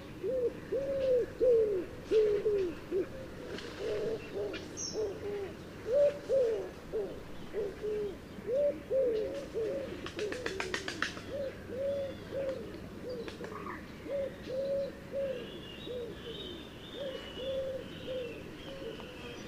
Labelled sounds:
Common Wood Pigeon (Columba palumbus)
- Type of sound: song